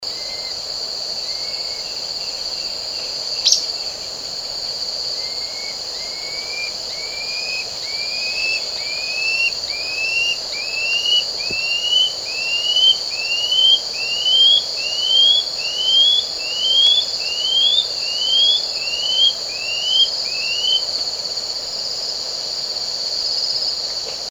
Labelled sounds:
Common Scale-backed Antbird (Willisornis poecilinotus)
- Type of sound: song
- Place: Maloca Comunidad Guacamayo / Araracuara - Caquetá, CO, Colombia
- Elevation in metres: 120
- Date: 2022-02-14 07:30